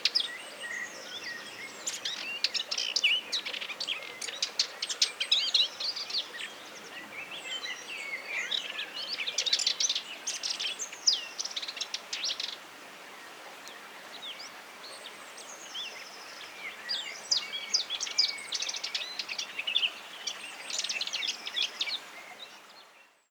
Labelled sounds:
Eastern Subalpine Warbler (Curruca cantillans)
- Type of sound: song